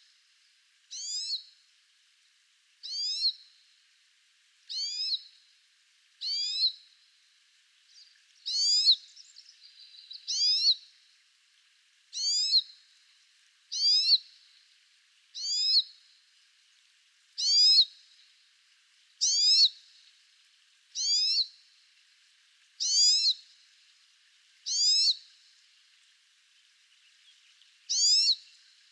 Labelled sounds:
Pine Siskin (Spinus pinus)
- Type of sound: call